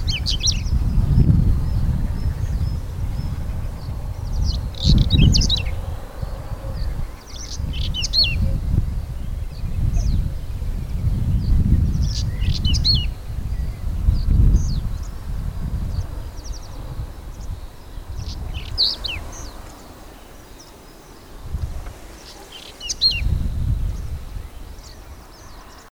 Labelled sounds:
Whinchat (Saxicola rubetra)
- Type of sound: song